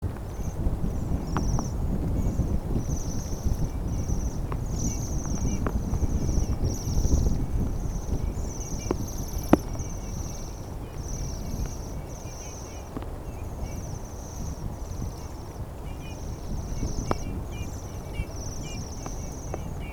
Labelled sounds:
Bohemian Waxwing (Bombycilla garrulus)
- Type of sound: call
- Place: Novocheboksarsk, gorod Novocheboksarsk, Chuvashia, Russian Federation
- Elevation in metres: 60
- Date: 2013-10-27 10:00